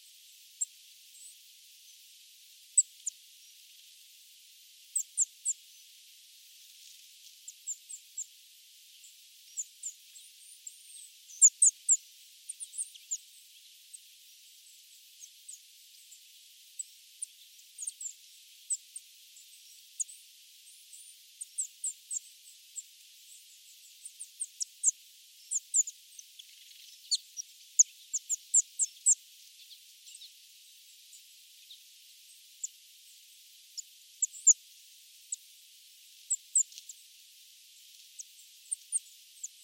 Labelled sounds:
Pardusco (Nephelornis oneilli)
- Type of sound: call
- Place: Huánuco: Bosque Unchog, Peru
- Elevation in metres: 3600
- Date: 2015-06-11 10:00